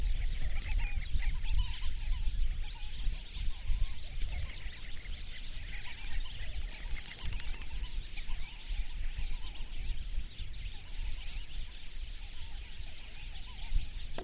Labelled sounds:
Namaqua Sandgrouse (Pterocles namaqua)
- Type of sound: call
- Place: Kgalagadi Transfrontier Park, Northern Cape, South Africa
- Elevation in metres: 900
- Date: 2014-08-25 08:30
- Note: At a waterhole